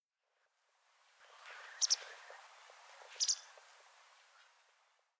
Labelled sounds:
White Wagtail (Motacilla alba)
- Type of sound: call, flight call
- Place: Iwik, Mauritania
- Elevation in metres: 0
- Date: 2017-01-27 18:53